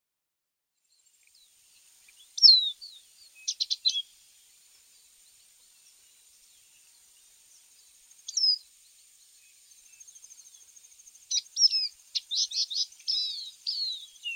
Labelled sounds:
Dark-throated Seedeater (Sporophila ruficollis)
- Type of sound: song
- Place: Estancia El Potrero, Gualeguaychu, Entre Rios, Argentina